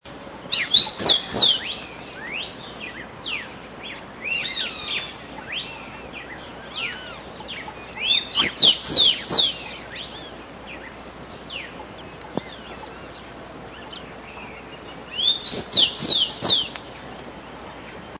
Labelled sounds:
Rufous-collared Sparrow (Zonotrichia capensis)
- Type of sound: song
- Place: Porteiras, Altinho, Pernambuco, Brazil
- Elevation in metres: 460
- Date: 2005-12-26 10:50